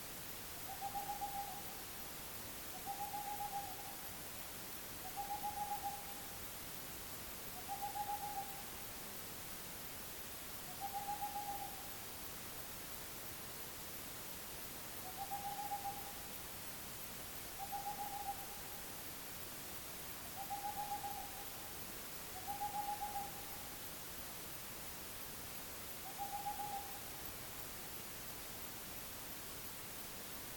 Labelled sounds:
Boreal Owl (Aegolius funereus)